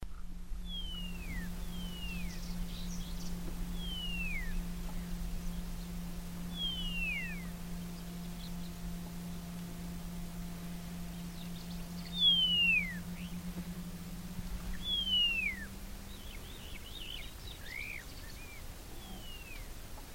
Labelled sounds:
Karoo Long-billed Lark (Certhilauda subcoronata)
- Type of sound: call
- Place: Aberdeen Plain, Western District, Eastern Cape, South Africa
- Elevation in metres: 750
- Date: 2015-07-25 09:30